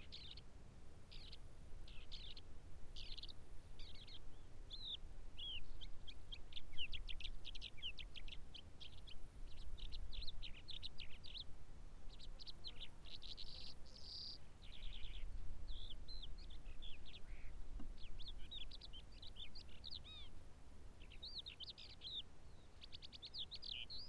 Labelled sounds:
Mediterranean Short-toed Lark (Alaudala rufescens)